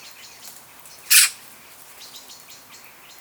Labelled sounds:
Eurasian Magpie (Pica pica)
- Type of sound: call, sneezing
- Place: Le Mesnil-Saint-Denis, Yvelines, Île-de-France, France
- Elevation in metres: 170
- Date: 2020-12-07 22:00